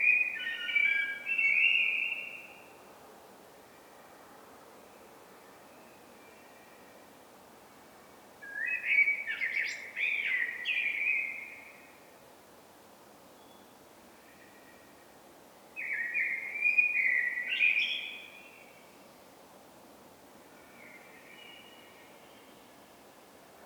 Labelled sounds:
Common Blackbird (Turdus merula)